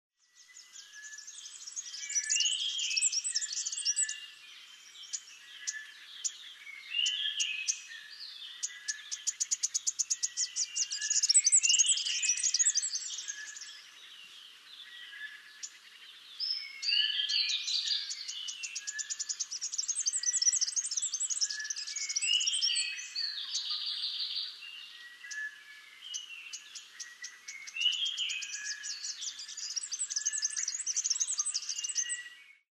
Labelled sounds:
Southern Double-collared Sunbird (Cinnyris chalybeus)
- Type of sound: call, song
- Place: Xumeni Forest, Kwazulu-Natal, South Africa
- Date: 2014-10-30 09:00